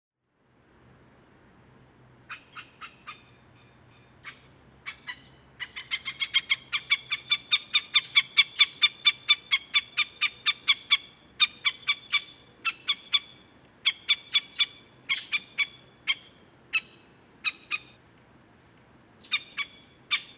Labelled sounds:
Golden-fronted Woodpecker (Melanerpes aurifrons)
- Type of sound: call
- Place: Rio Grande Village, Big Bend National Park, Brewster Co., Texas, United States
- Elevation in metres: 564
- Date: 2011-06-19 18:24
- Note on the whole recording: Northern Mockingbird and Bell's Vireo in background